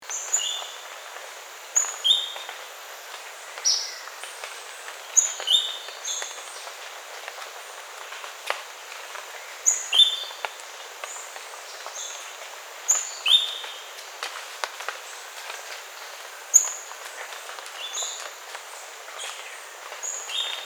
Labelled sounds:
Orange-throated Tanager (Wetmorethraupis sterrhopteron)
- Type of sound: call
- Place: Shaime, Zamora-Chinchipe, Ecuador
- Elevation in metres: 960
- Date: 2007-12-25 10:45